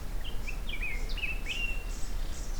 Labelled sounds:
Black-backed Grosbeak (Pheucticus aureoventris)
- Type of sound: song
- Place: Tocancipá, Cundinamarca, Colombia
- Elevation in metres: 2800
- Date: 2020-04-19 17:30
- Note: Unos días después pude ver el ave haciendo el mismo canto. Es una ave de colores amarillo y negro, similar a especies de los géneros Icterus o Anisognathus. La cabeza y cola me parecieron en su totalidad negras (vista desde el frente y debajo). El pecho es completamente amarillo. El dorso puede ser negro, pero no estoy totalmente seguro